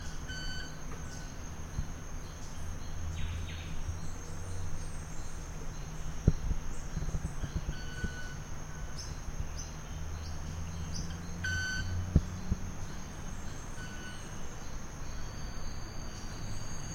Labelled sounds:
Club-winged Manakin (Machaeropterus deliciosus)
- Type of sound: song
- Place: Reserva Buenaventura (eastern access track), Piñas, El Oro, Ecuador
- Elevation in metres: 750
- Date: 2020-02-12 07:53